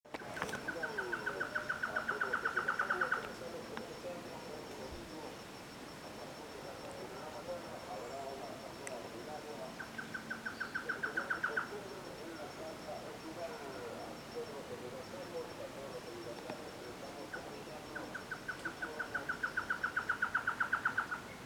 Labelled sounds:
Black-headed Trogon (Trogon melanocephalus)
- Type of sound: song
- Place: Quintana Roo, Coba Ruins, Mexico
- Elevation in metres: 20
- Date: 2014-02-07 09:00
- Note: Background loudspeaker from park tour guides. 2 birds seen about 15' off the ground in mid-story